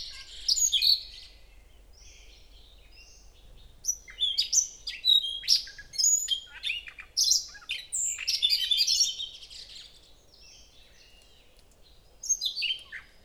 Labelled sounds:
Siberian Rubythroat (Calliope calliope)
- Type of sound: song